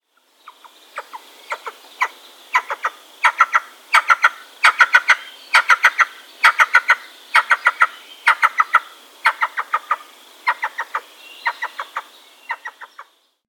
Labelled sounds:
Natal Spurfowl (Pternistis natalensis)
- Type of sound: call
- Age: adult
- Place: Moqhaka Local Municipality, Northern Free State, Free State, South Africa
- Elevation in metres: 1300
- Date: 2021-03-05 05:00
- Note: Early morning waking calls. It was dark when I recorded this. From side of steep hill covered with brush and thorn trees